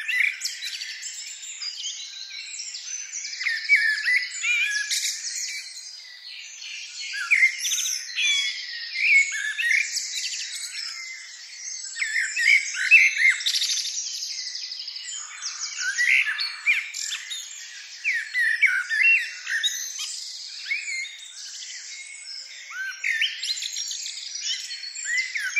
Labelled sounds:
Common Blackbird (Turdus merula)
- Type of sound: song